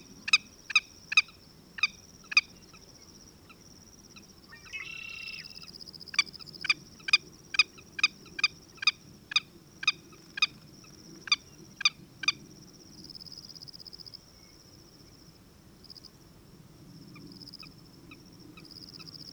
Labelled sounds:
Willet (Tringa semipalmata)